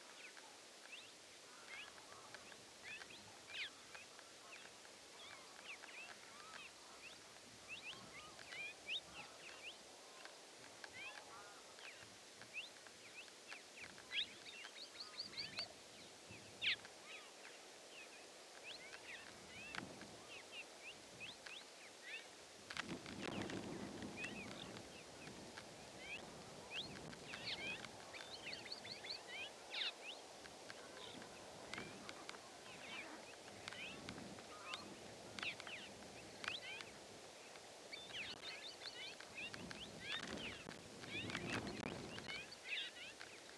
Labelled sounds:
Mongolian Finch (Bucanetes mongolicus)
- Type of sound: nocturnal flight call